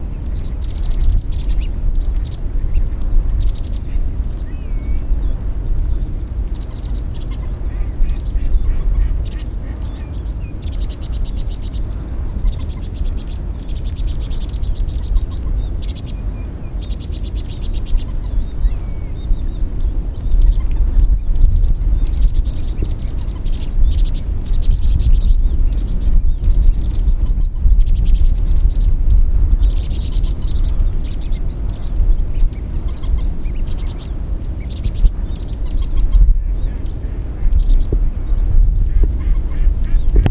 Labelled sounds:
Vinous-throated Parrotbill (Sinosuthora webbiana)
- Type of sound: call
- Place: 高美溼地, Taiwan
- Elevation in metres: 0
- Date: 2022-11-27 11:03